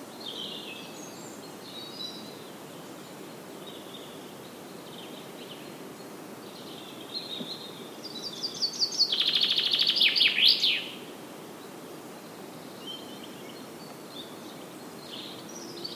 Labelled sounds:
Common Chaffinch (Fringilla coelebs)
- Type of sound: song